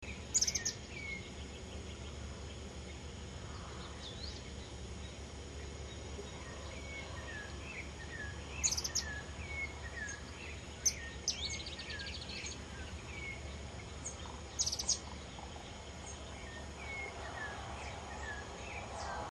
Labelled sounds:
White-crested Tyrannulet (Serpophaga subcristata)
- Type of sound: song
- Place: Uruguay Minas, Uruguay
- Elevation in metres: 00
- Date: 2006-12-03 10:15